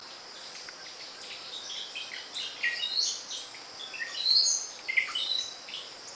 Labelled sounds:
Tenggara Paradise Flycatcher (Terpsiphone floris)
- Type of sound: song
- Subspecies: floris
- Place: Mount Wasbila, Pantar Island, Indonesia
- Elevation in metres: 300
- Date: 2009-12-11 08:00